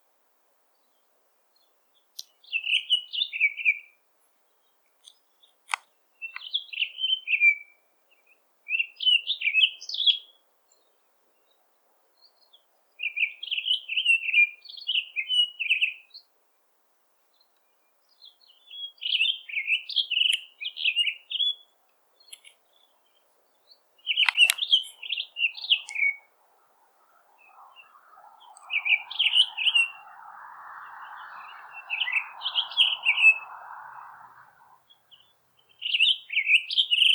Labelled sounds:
Townsend's Solitaire (Myadestes townsendi)
- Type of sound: song